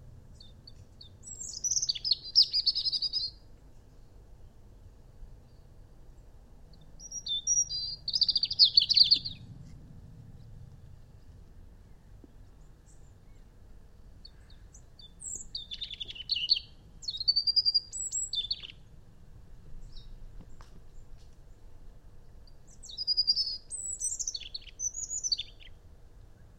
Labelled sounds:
European Robin (Erithacus rubecula)
- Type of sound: song